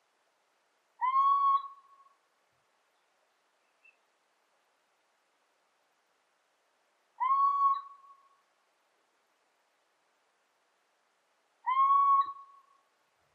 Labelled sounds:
Little Owl (Athene noctua)
- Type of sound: flight call